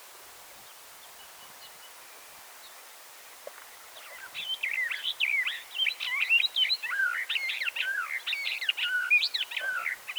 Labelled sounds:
Bendire's Thrasher (Toxostoma bendirei)
- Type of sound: song